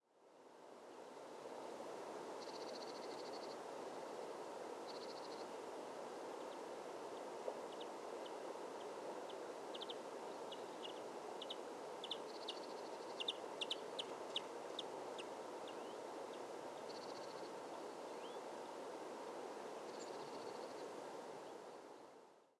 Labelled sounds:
European Greenfinch (Chloris chloris)
- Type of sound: call, flight call
- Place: Landsort, Nynäshamn Municipality, Stockholms län, Sweden
- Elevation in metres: 10
- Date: 2023-11-09 10:00